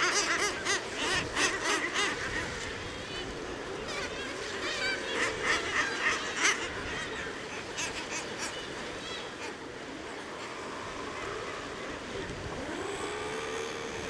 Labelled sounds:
Common Murre (Uria aalge)
- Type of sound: call